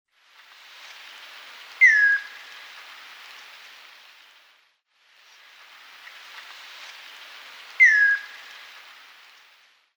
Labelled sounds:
Chestnut-crowned Antpitta (Grallaria ruficapilla)
- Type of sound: call
- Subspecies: ruficapilla
- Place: Napo: upper Cordillera de los Huacamayos, Ecuador
- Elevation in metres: 2150